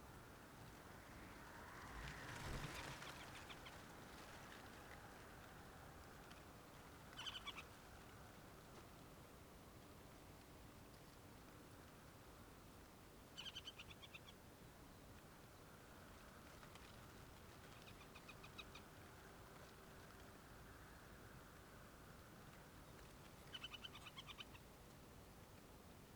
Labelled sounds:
Montagu's Harrier (Circus pygargus)